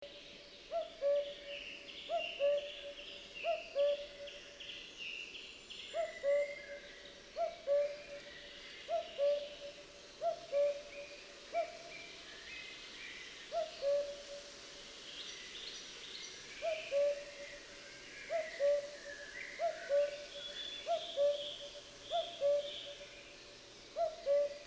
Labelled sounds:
Common Cuckoo (Cuculus canorus)
- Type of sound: call
- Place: Uckermark (near Templin), Brandenburg, Germany
- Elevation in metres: 60
- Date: 2021-06-22 16:00